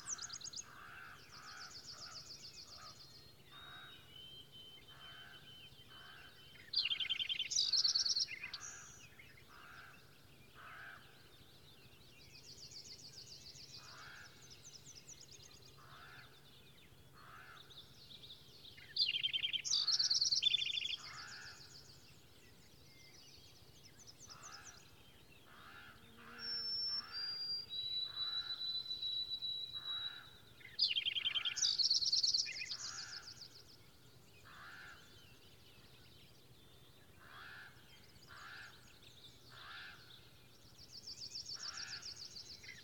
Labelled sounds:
Lincoln's Sparrow (Melospiza lincolnii)
- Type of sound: song